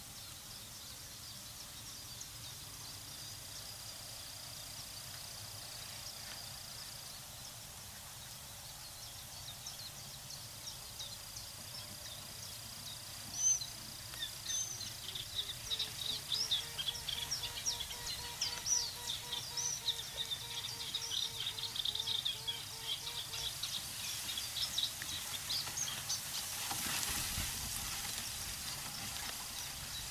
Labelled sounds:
African Reed Warbler (Acrocephalus baeticatus)
- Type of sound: song